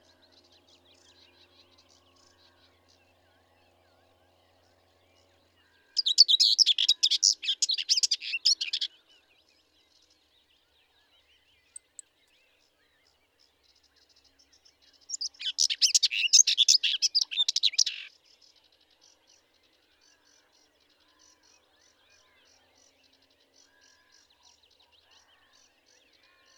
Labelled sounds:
Common Whitethroat (Curruca communis)
- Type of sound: song